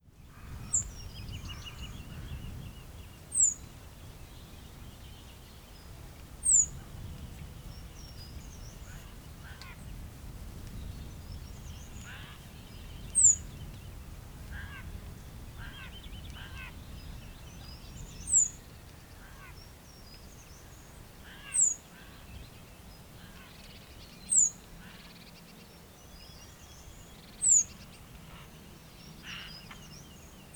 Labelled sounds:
Cirl Bunting (Emberiza cirlus)
- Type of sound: call
- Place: Tonnac, Tarn, Occitanie, France
- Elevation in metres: 500
- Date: 2017-03-11 14:25